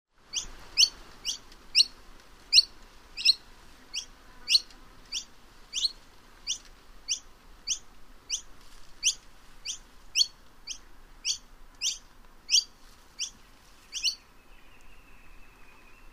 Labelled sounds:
Yellow-throated Miner (Manorina flavigula)
- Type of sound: call
- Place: Ikara-Flinders Ranges National Park, South Australia, Australia
- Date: 2023-10-22 16:00